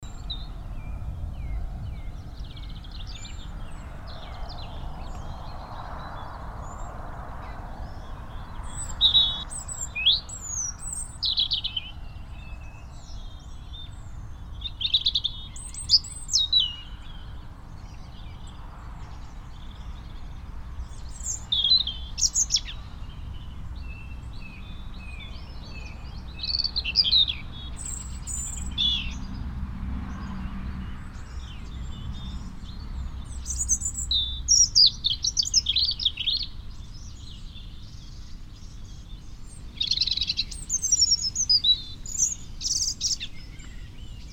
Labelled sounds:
European Robin (Erithacus rubecula)
- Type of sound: song
- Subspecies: melophilus
- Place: Ryedale District (near Helperthorpe), North Yorkshire, England, United Kingdom
- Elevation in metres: 80
- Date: 2024-02-03 07:35